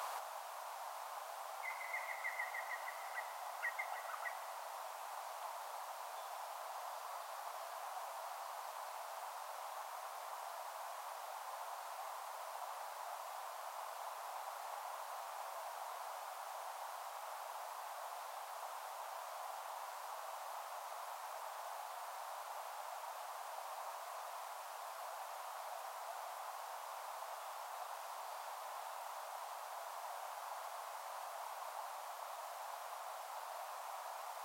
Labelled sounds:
European Green Woodpecker (Picus viridis)
- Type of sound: call, flight call
- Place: Augsburg, Hugenotten Weg -7brusta.nihol, Germany
- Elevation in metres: 500
- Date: 2016-07-17 20:30
- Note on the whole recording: in mixed forest -- sound was trapped -{habi IV} -- to hear at: {0:02+0:44+1:08+1:38+2:05+2:19+2:37+4:44+4:53+5:13+5:26+5:53+6:52*+7:17+7:28}+8:08+8:59+12:51+13:01+13:12+13:26